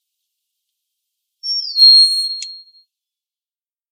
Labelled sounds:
Grey-winged Cotinga (Lipaugus conditus)
- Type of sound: song
- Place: Pico da Caledônia, Nova Friburgo, RJ, Brazil
- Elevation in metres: 1800
- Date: 2015-10-14 10:30
- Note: Filtered. Roadside of montane elfin forest at a classic site of the species